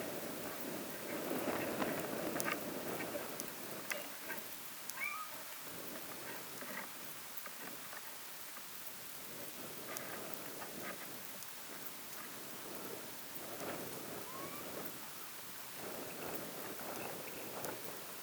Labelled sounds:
Little Owl (Athene noctua)